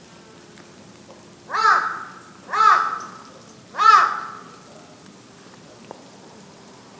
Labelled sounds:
Large-billed Crow (Corvus macrorhynchos)
- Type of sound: call
- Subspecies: connectens
- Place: Amami National forest, north part of Amami, Japan
- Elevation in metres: 260
- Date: 2018-03-02 17:00